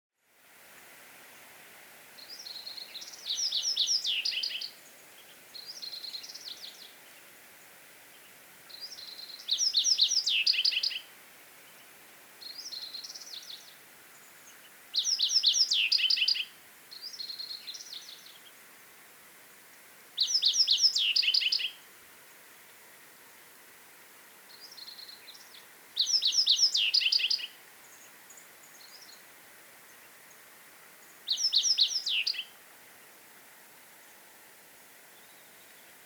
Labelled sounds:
Yellow-eyed Junco (Junco phaeonotus)
- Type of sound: call, song
- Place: Rustler Park/Barfoot Park Junction, Chiricahua Mtns, Arizona, United States
- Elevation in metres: 2600
- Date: 2013-03-14 11:40